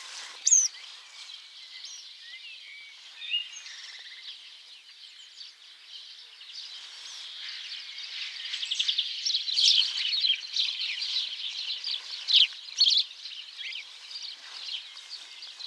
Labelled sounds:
Red-throated Pipit (Anthus cervinus)
- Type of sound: flight call
- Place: Ersa, Haute-Corse, Corsica, France
- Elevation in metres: 0
- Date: 2019-04-15 07:00